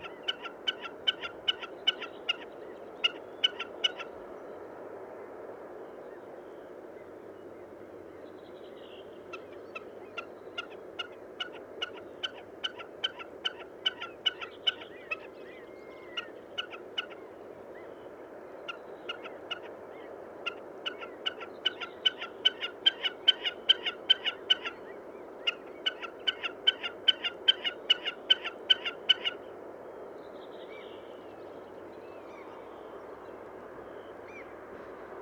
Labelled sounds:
Common Snipe (Gallinago gallinago)